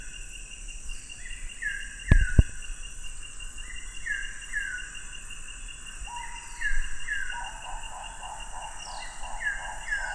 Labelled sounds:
Olive Long-tailed Cuckoo (Cercococcyx olivinus)
- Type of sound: song
- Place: Ankasa, Western Region, Ghana
- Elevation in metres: 100
- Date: 2017-07-16 06:30